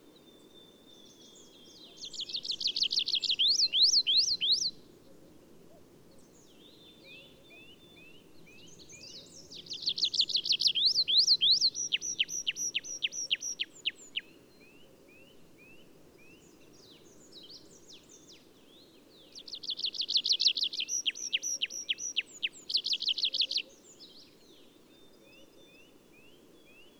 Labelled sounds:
Tree Pipit (Anthus trivialis)
- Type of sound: song